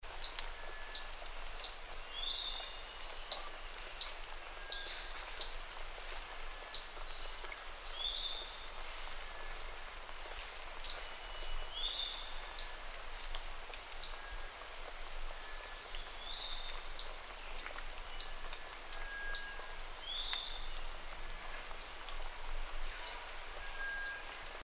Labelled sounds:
Yellow-browed Tody-Flycatcher (Todirostrum chrysocrotaphum)
- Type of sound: call, song
- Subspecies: chrysocrotaphum
- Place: Porto Velho, Rondônia, Brazil
- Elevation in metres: 120
- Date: 2015-11-04 10:30